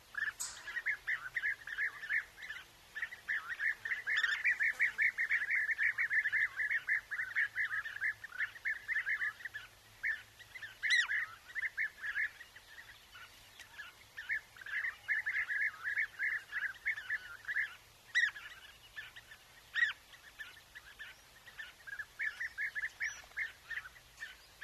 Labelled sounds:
European Bee-eater (Merops apiaster)